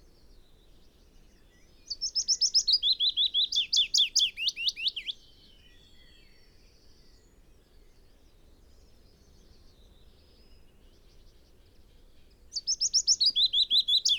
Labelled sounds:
Willow Warbler (Phylloscopus trochilus)
- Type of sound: song